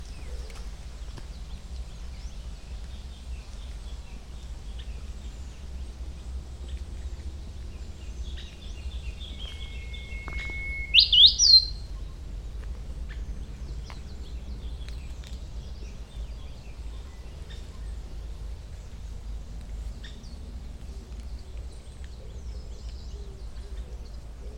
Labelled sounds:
Brown-flanked Bush Warbler (Horornis fortipes)
- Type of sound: song
- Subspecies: davidianus
- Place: Dongzhai Nature Reserve, Henan Province, China
- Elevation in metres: 180
- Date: 2017-05-01 07:00